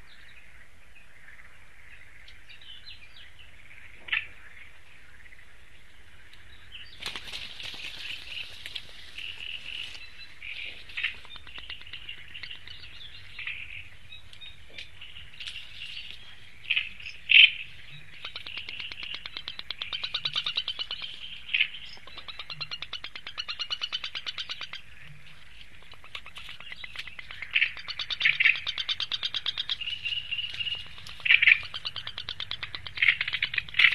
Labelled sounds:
Eurasian Bittern (Botaurus stellaris)
- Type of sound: alarm call